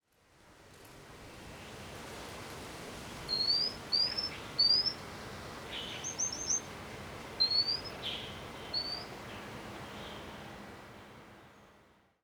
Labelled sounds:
White-capped Redstart (Phoenicurus leucocephalus)
- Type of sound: call
- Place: Jinhongyuan, Shanghai, China
- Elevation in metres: 10
- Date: 2023-12-14 11:43